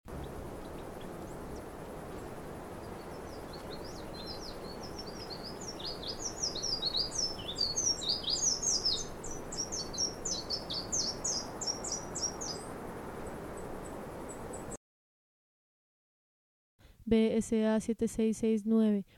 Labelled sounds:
Golden-fronted Whitestart (Myioborus ornatus)
- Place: La Cristalina, Colombia
- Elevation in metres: 3100
- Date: 2002-02-21